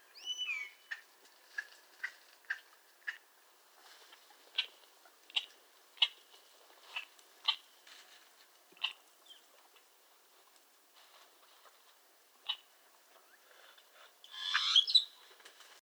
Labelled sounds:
Great-tailed Grackle (Quiscalus mexicanus)